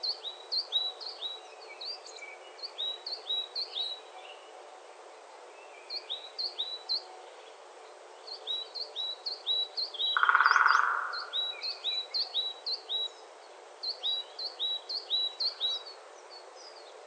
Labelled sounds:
Great Spotted Woodpecker (Dendrocopos major)